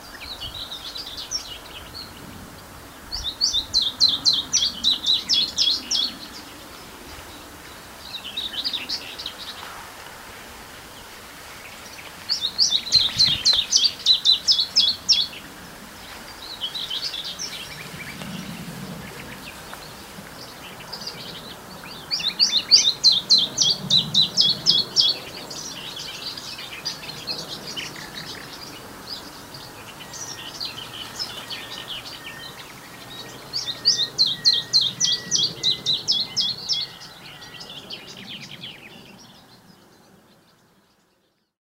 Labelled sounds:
Common Chiffchaff (Phylloscopus collybita)